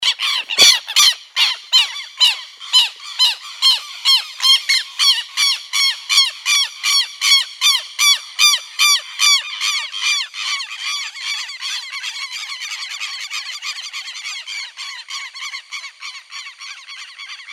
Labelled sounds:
Southern Lapwing (Vanellus chilensis)
- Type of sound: alarm call
- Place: 10 km S Pocone on Transpantaneira, Mato Grosso, Brazil
- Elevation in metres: 115
- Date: 2011-02-24 06:15
- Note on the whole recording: First an aggressive interaction between two pairs, also attacking a pair of Caracara plancus that were walking on a levee nearby. Local pair drove off the second pair, then perched giving rapid vocalizations, then flew again to attack caracaras